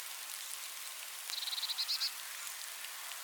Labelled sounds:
Eurasian Blue Tit (Cyanistes caeruleus)
- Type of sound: call
- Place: Alt Camp (near El Pla de Santa Maria), Tarragona, Catalunya, Spain
- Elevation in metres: 320
- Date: 2020-09-09 11:00
- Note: drizzling in the background